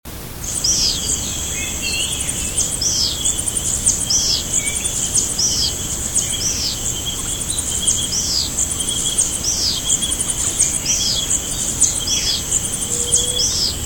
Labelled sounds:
Bananaquit (Coereba flaveola)
- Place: Isla de Tierra Bomba, Colombia
- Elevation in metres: 100
- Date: 1996-01-08